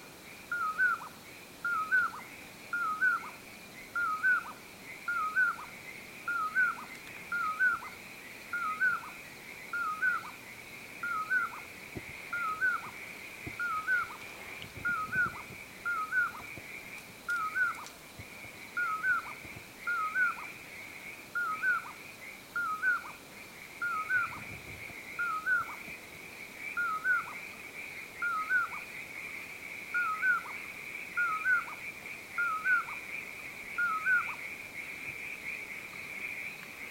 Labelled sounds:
Common Poorwill (Phalaenoptilus nuttallii)
- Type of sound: song